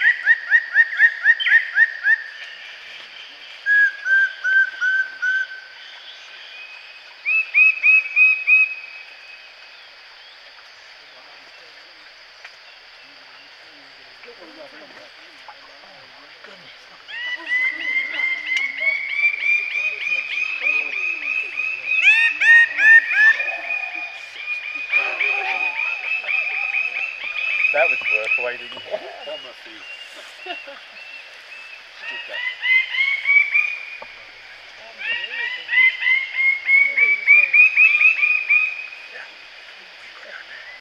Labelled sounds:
Lesser Bird-of-paradise (Paradisaea minor)
- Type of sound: call